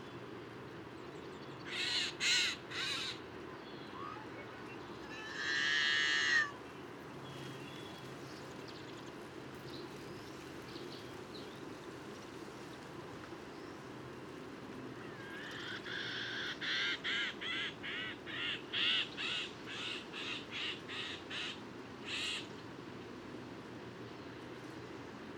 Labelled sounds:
Yellow-headed Blackbird (Xanthocephalus xanthocephalus)